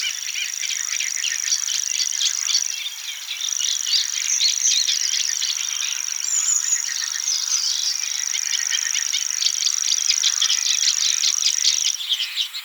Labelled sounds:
Common Grasshopper Warbler (Locustella naevia)
- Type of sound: dawn song, song
- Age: adult
- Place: Zellsee Südteich, Weilheim-Schongau (near Wessobrunn), Oberbayern, Bayern, Germany
- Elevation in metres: 600
- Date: 2022-05-11 06:20
- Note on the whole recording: at the edge of the reed, end of dawn